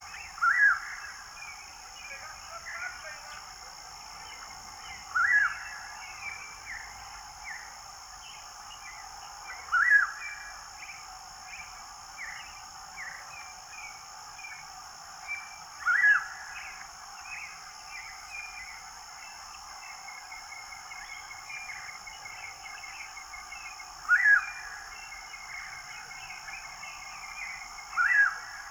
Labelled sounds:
Pauraque (Nyctidromus albicollis)
- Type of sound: song
- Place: Doutor Pedrinho, Doutor Pedrinho, Santa Catarina, Brazil
- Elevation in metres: 500
- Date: 2015-08-15 18:16